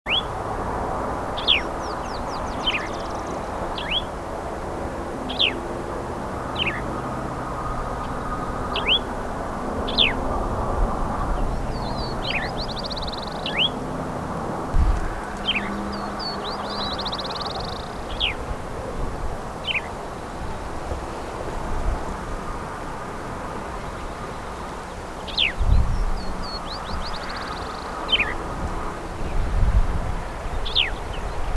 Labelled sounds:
Grey Vireo (Vireo vicinior)
- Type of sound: song
- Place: Mount Ord, Gila County, Arizona, United States
- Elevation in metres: 1400
- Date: 2014-05-23 13:04
- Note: Sony PCM-M10, Sennheiser ME 66 Supercardioid Shotgun Microphone